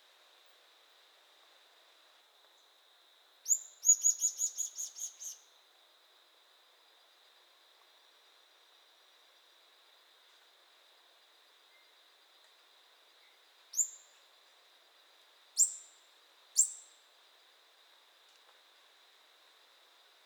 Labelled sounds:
Yellow-olive Flatbill (Tolmomyias sulphurescens)
- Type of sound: call?